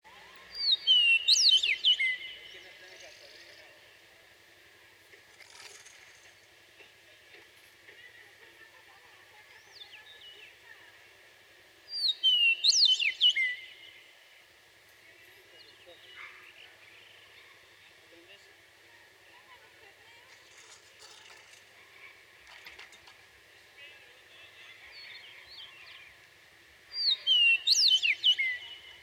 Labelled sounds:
Eastern Meadowlark (Sturnella magna)
- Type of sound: song
- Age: adult, juvenile
- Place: Lago Sochagota, Paipa, Colombia
- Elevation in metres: 2500
- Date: 2021-01-13 09:28
- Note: Two adults and one juvenile